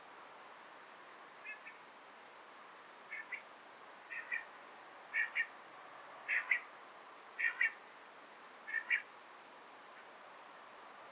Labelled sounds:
Common Quail (Coturnix coturnix)
- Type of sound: nocturnal flight call
- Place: Great Britain (near Whetstone), Leicestershire, England, United Kingdom
- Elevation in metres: 70
- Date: 2020-05-25 01:30